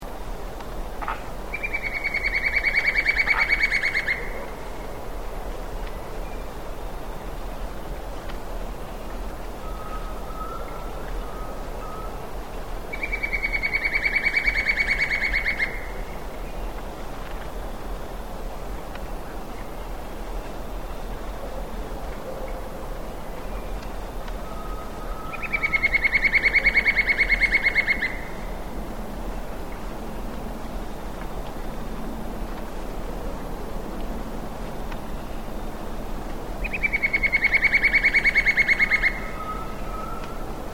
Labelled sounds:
Black-banded Woodcreeper (Dendrocolaptes picumnus)
- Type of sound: song
- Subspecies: olivaceus
- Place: Miguelito, Cochabamba, Bolivia
- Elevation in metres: 1400
- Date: 1992-09-07 18:30
- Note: Just before dark